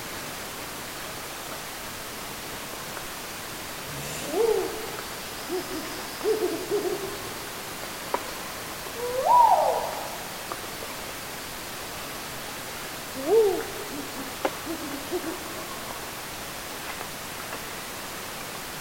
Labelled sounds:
African Wood Owl (Strix woodfordii)
- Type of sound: call